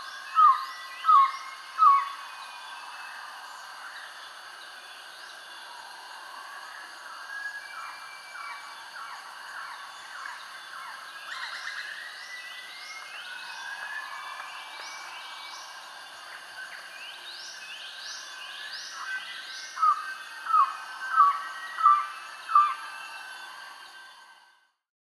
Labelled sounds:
Red-naped Trogon (Harpactes kasumba)
- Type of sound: song